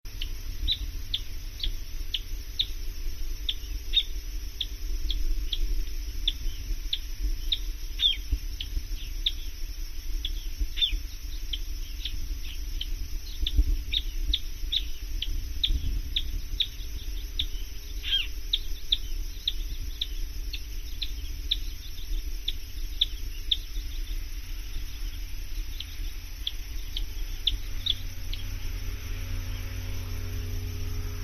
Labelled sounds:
Rufous-sided Crake (Laterallus melanophaius)
- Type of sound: call
- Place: Canelinha, Santa Catarina, Brazil
- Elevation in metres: 8
- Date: 2010-03-07 09:05